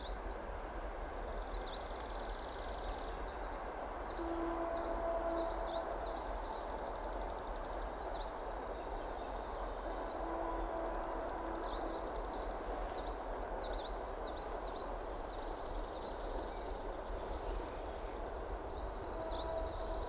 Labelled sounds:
Yellow-browed Warbler (Phylloscopus inornatus)
- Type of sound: song